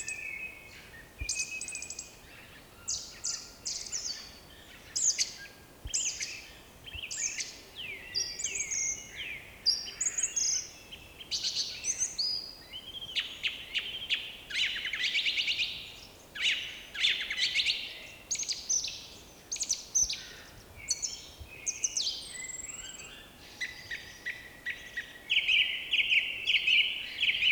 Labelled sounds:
Song Thrush (Turdus philomelos)
- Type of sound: song